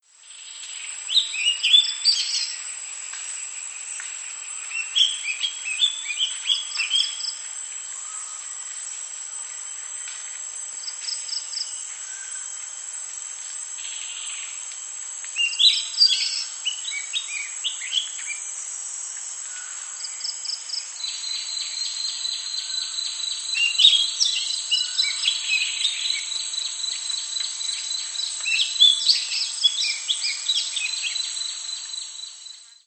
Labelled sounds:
Green-backed Flycatcher (Ficedula elisae)
- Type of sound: subsong
- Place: Central Catchment Nature Reserve, Singapore
- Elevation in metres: 60
- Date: 2020-03-15 07:30